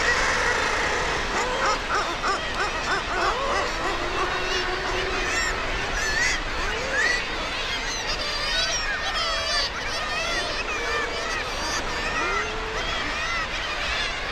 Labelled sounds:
Black-legged Kittiwake (Rissa tridactyla)